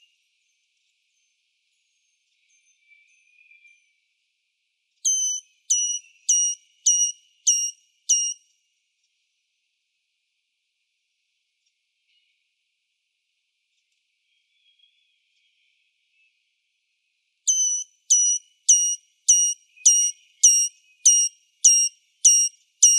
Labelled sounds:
Violet-crowned Hummingbird (Leucolia violiceps)
- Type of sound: song